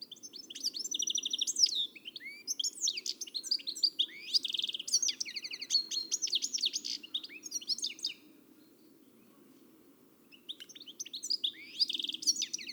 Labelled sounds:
European Goldfinch (Carduelis carduelis)
- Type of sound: song